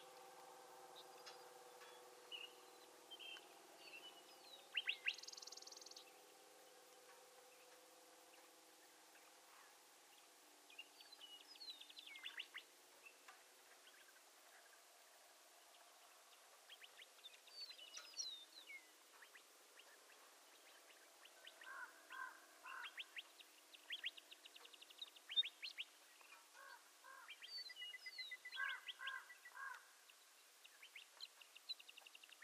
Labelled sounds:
Curve-billed Thrasher (Toxostoma curvirostre)
- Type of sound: call